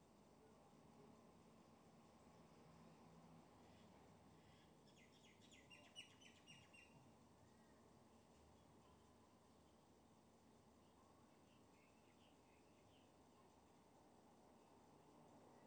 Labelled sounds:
Common Myna (Acridotheres tristis)
- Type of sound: song